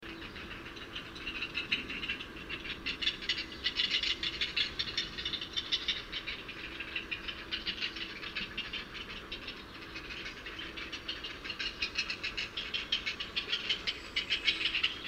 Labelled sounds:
Grey Heron (Ardea cinerea)
- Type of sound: begging call
- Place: Parco Regionale Oglio Nord (near Paratico), Brescia, Lombardy, Italy
- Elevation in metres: 190
- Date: 2014-03-28 11:30